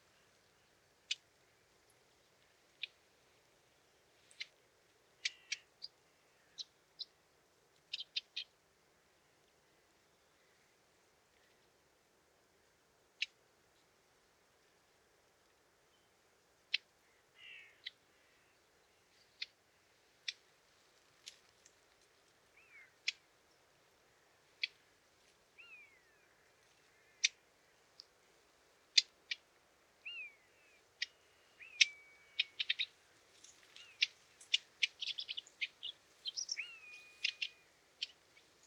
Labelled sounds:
Sedge Warbler (Acrocephalus schoenobaenus)